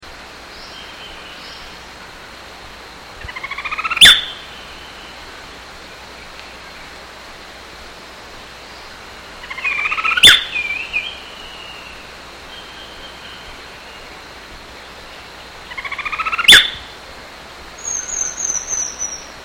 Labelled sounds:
Greyish Mourner (Rhytipterna simplex)
- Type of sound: song
- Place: Reserva Ecológica de Guapiaçu, RJ, Brazil
- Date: 2006-08-08 8:28